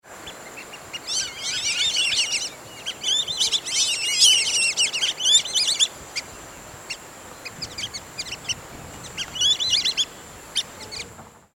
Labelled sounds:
Black-bellied Whistling Duck (Dendrocygna autumnalis)
- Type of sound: flight call
- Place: Awala-Yalimapo, village, French Guiana
- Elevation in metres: 4
- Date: 2008-06-08
- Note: natural recording, by night